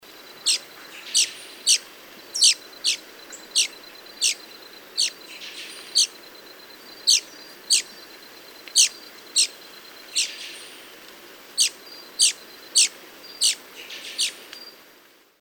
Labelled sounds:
Dusky-tailed Antbird (Drymophila malura)
- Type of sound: Call
- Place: Intervales State Park. Carmo road, Brazil
- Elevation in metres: 800
- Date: 2004-04-07 07:12
- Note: Humid forest. Pair in low undergrowth beside road